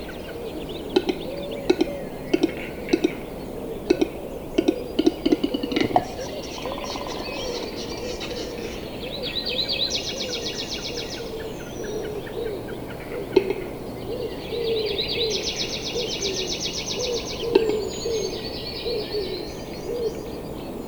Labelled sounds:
Western Capercaillie (Tetrao urogallus)